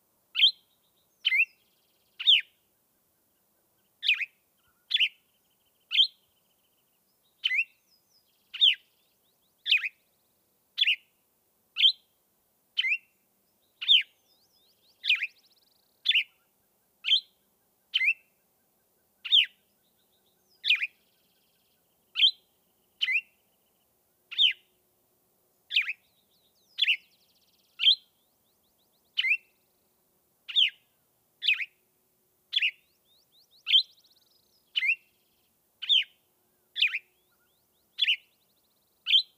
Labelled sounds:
Grey Vireo (Vireo vicinior)
- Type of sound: song